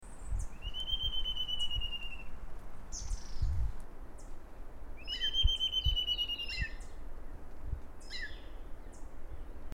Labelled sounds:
Slaty-crowned Antpitta (Grallaricula nana)
- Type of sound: song
- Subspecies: occidentalis
- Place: R. N. Rio Blanco, Caldas, Colombia
- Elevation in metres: 2800
- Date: 2008-02-11 10:55
- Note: Bird seen well, after playback. No ind. heard singing during visit, only this one after playback